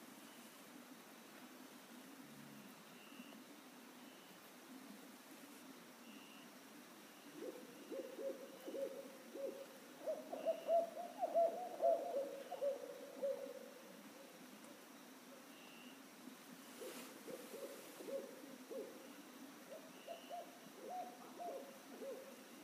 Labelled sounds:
Fulvous Owl (Strix fulvescens)